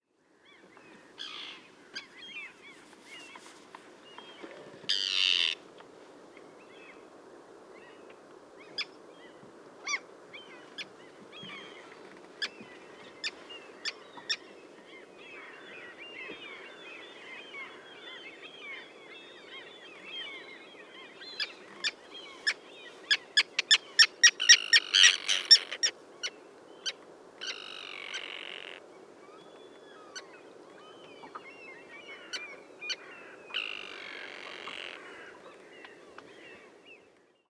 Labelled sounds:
Common Tern (Sterna hirundo)
- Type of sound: alarm call, call, flight call
- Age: adult
- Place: Skjelsviksjøen, Bindal Municipality, Nordland, Norway
- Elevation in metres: 0
- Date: 2021-06-03 19:15